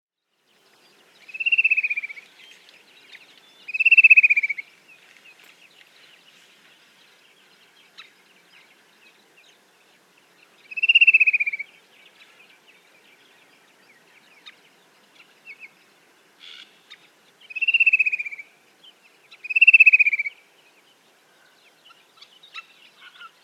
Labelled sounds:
Fan-tailed Cuckoo (Cacomantis flabelliformis)
- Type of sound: song
- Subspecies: flabelliformis
- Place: Arpenteur Nature Reserve, Cheynes Beach, Western Australia, Australia
- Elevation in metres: 30
- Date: 2017-07-27 07:30